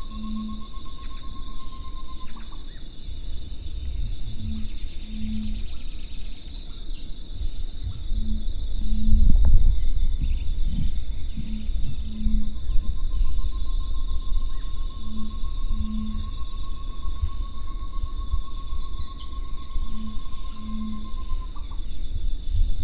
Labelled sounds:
Red-ruffed Fruitcrow (Pyroderus scutatus)
- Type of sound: song